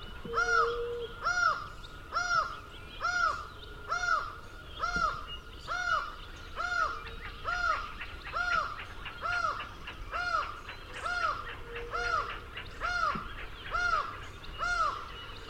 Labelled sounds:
Laughing Falcon (Herpetotheres cachinnans)
- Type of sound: song